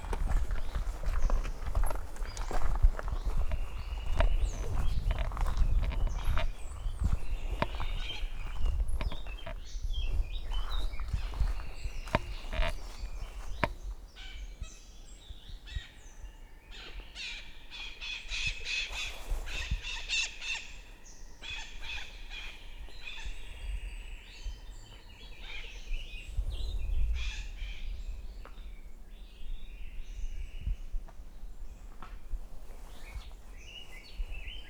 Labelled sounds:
Golden-plumed Parakeet (Leptosittaca branickii)